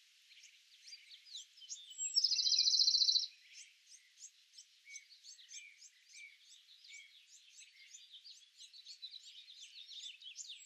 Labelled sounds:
Bewick's Wren (Thryomanes bewickii)
- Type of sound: song